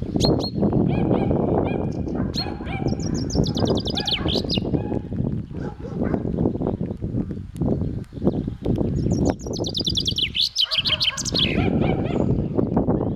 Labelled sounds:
Common Chaffinch (Fringilla coelebs)